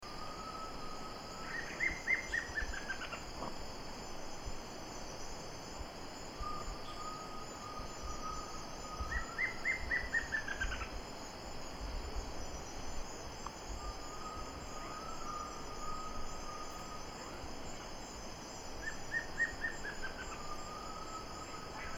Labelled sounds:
Plain Antvireo (Dysithamnus mentalis)
- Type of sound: song
- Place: Três Lagoas, Mato Grosso do Sul, Brazil
- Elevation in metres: 320
- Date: 2012-06-30 16:00
- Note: Casa da Floresta - FNJV 29715